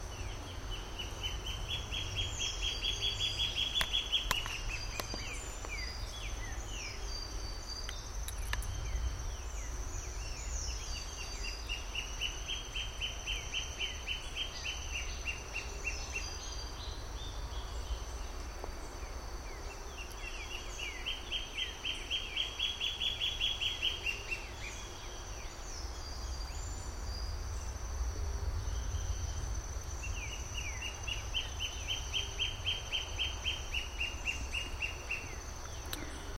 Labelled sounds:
Planalto Woodcreeper (Dendrocolaptes platyrostris)
- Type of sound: song
- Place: Poços de Caldas, Minas Gerais, Brazil
- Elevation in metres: 1100
- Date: 2014-10-22 18:00